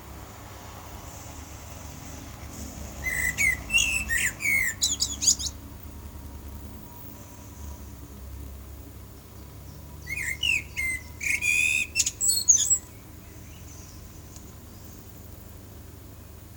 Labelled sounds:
Common Blackbird (Turdus merula)
- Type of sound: song